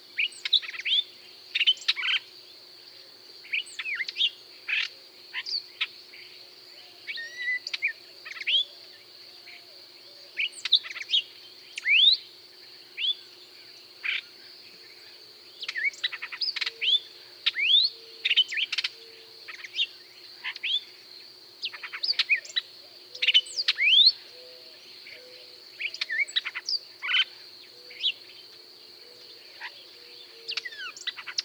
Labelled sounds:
Hooded Oriole (Icterus cucullatus)
- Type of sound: dawn song